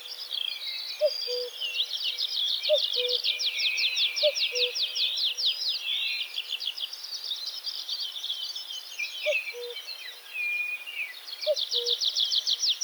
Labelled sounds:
Common Cuckoo (Cuculus canorus)